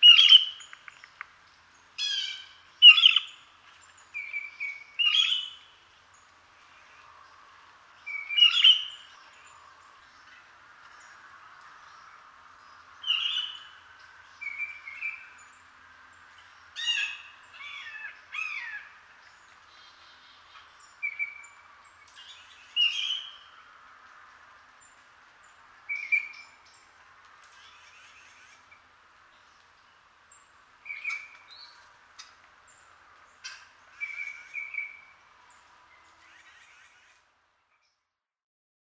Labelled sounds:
Blue Jay (Cyanocitta cristata)
- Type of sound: call